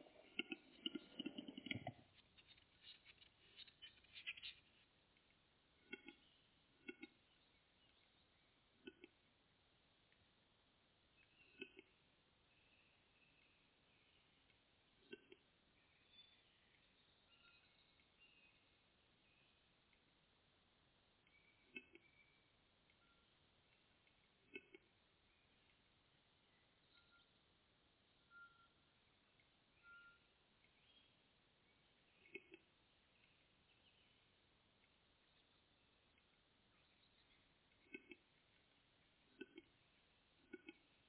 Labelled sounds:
Western Capercaillie (Tetrao urogallus)
- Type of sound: song